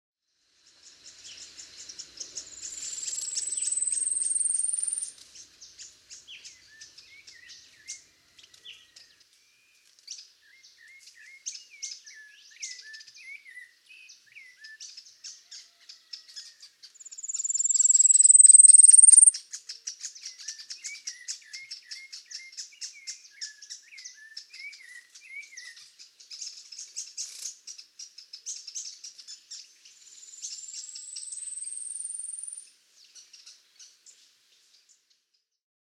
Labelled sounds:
Brown-capped Whitestart (Myioborus brunniceps)
- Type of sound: song
- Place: Potreros de Yala, Jujuy, Argentina
- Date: 2013-10-19 08:00
- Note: Also: White-throated Tyrannulet